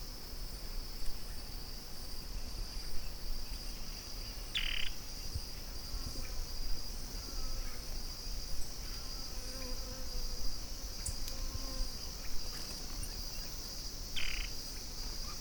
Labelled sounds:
Ochre-faced Tody-Flycatcher (Poecilotriccus plumbeiceps)
- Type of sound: song